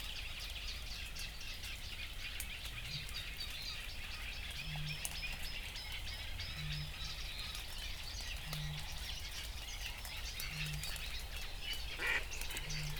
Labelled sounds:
Eurasian Bittern (Botaurus stellaris)
- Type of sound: song